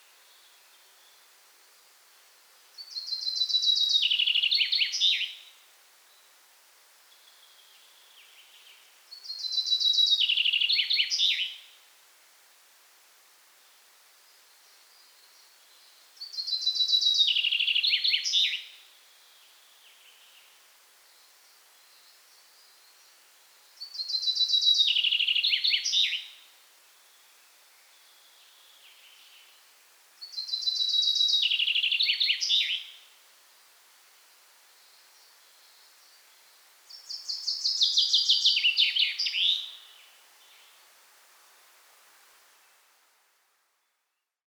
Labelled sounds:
Common Chaffinch (Fringilla coelebs)
- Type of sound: song